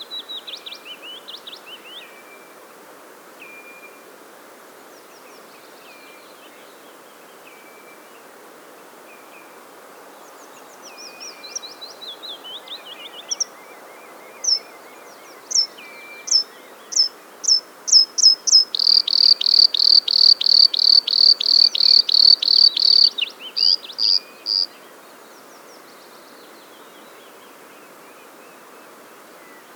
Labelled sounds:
Bluethroat (Luscinia svecica)
- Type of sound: song